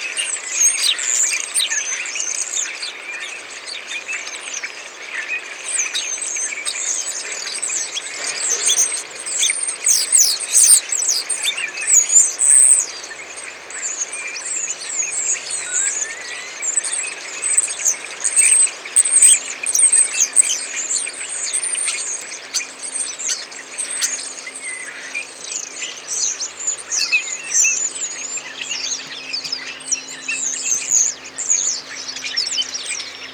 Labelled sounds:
Common Starling (Sturnus vulgaris)